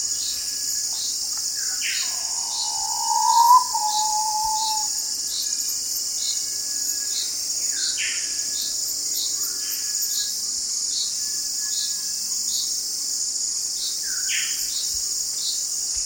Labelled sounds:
Papuan Pitta (Erythropitta macklotii)
- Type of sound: song
- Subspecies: macklotii
- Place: Waigeo Selatan, Kabupaten Raja Ampat, Papua Barat, Indonesia
- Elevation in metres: 110
- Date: 2017-10-12 06:30